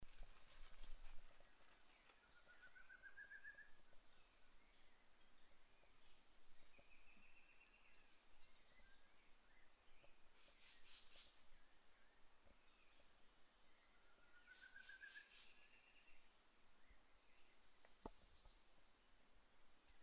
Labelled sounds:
Thicket Antpitta (Hylopezus dives)
- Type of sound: song
- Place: Bonanza - Brisas de la Biosfera, Olancho, Honduras
- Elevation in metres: 800
- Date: 2015-07-03 09:00